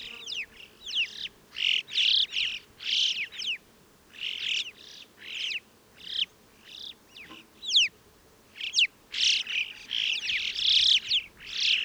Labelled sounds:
Alpine Chough (Pyrrhocorax graculus)
- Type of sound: call